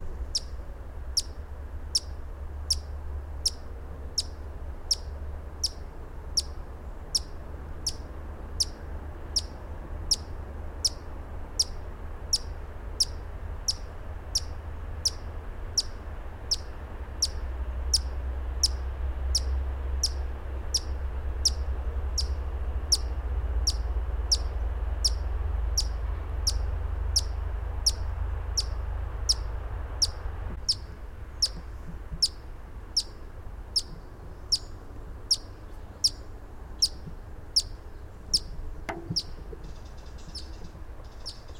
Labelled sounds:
Rivoli's Hummingbird (Eugenes fulgens)
- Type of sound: call
- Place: Rancho anaya Villa Victoria, Edomex, Mexico
- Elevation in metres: 2900
- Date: 2015-11-28 12:30